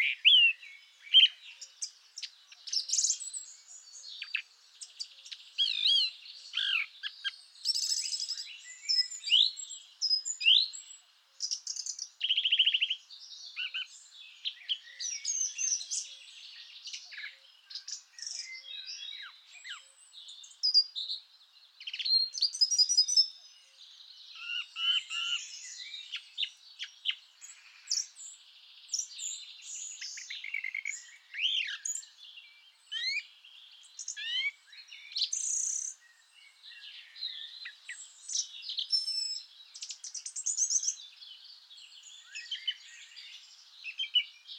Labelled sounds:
Song Thrush (Turdus philomelos)